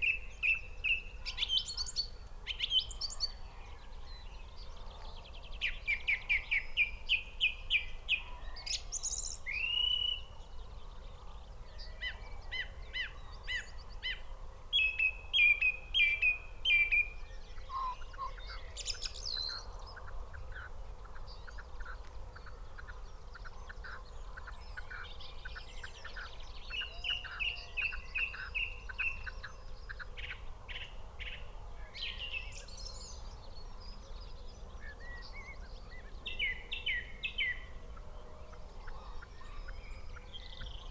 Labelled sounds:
Song Thrush (Turdus philomelos)
- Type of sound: song